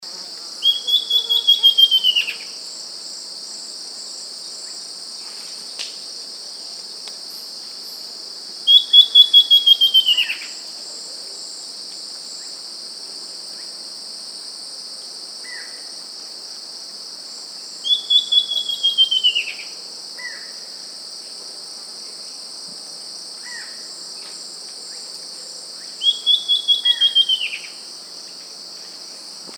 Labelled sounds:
Southern Chestnut-tailed Antbird (Sciaphylax hemimelaena)
- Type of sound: song
- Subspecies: hemimelaena
- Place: Reserva Natural Palmarí, Rio Javarí, AM, Brazil
- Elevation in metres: 50
- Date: 2007-12-24 10:26